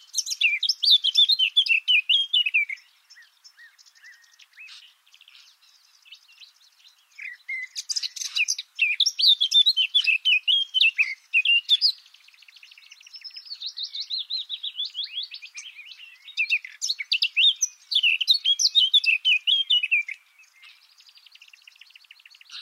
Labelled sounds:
Eurasian Blackcap (Sylvia atricapilla)
- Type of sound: song